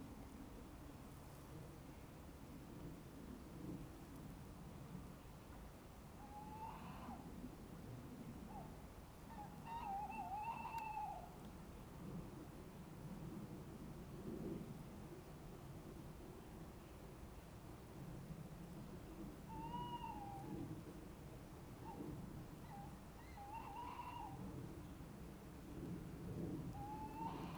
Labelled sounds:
Tawny Owl (Strix aluco)
- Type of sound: song